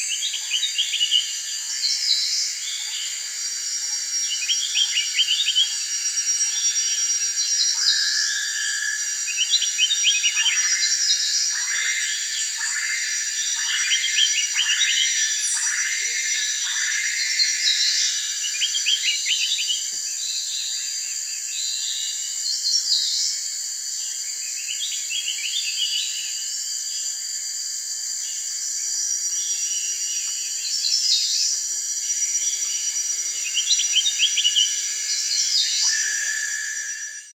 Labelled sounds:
Eastern Crowned Warbler (Phylloscopus coronatus)
- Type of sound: subsong